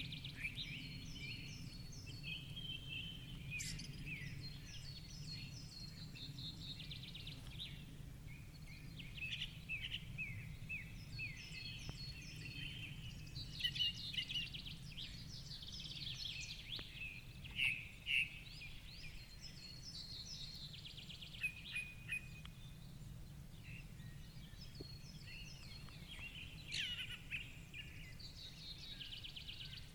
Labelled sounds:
Ring Ouzel (Turdus torquatus)
- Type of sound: Song